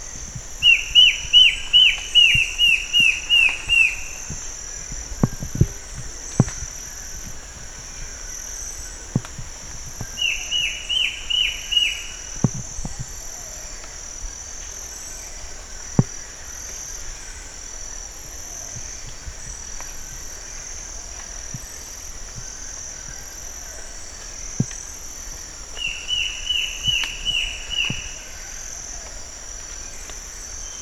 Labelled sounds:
Black-headed Antbird (Percnostola rufifrons)
- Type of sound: song
- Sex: male
- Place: Silves, Amazonas, Brazil
- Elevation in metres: 40
- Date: 2017-02-24 08:00